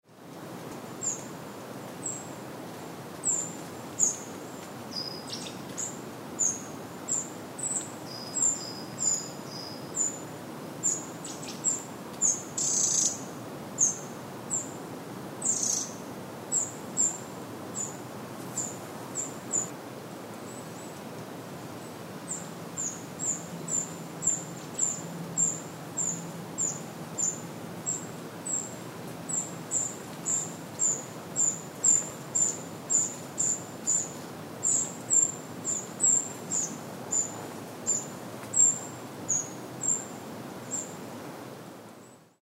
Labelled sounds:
Eurasian Wren (Troglodytes troglodytes)
- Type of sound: begging call
- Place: Rust en Vreugd, Wassenaar, ZH, Netherlands
- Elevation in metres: 0
- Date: 2011-08-05 11:40